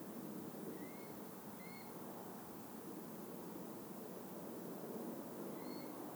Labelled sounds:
Little Grebe (Tachybaptus ruficollis)
- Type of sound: nocturnal flight call
- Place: Arrondissement Brugge (near Brugge), West-Vlaanderen, Vlaams Gewest, Belgium
- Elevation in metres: 10
- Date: 2024-04-28 23:00